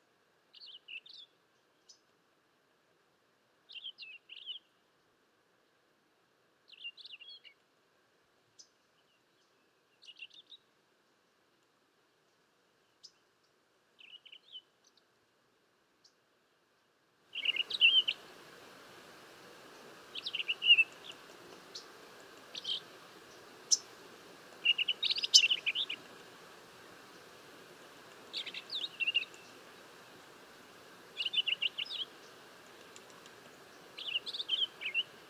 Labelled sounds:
Townsend's Solitaire (Myadestes townsendi)